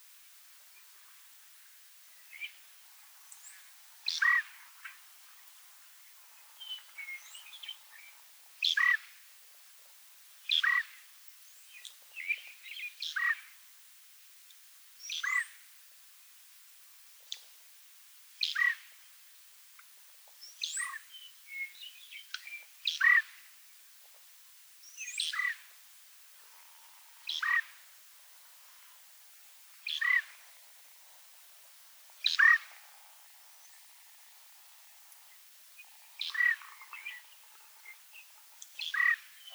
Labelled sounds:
Northern Shrike (Lanius borealis)
- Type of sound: call